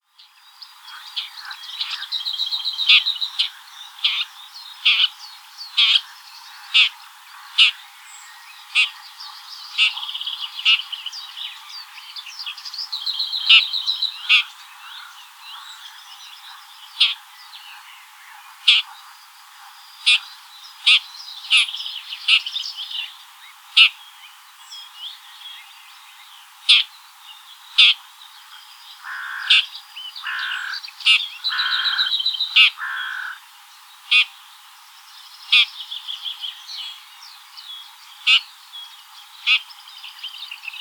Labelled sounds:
Red-backed Shrike (Lanius collurio)
- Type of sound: alarm call
- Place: Pevestorfer Deich, Lüchow-Dannenberg, Lower Saxony, Germany
- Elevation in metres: 20
- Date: 2013-06-21 6:51
- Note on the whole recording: In some thorny shrubs near the Elbe dike, bordered by partly submerged pastures. The background call at 0:24 could be a Carpodacus erythrinus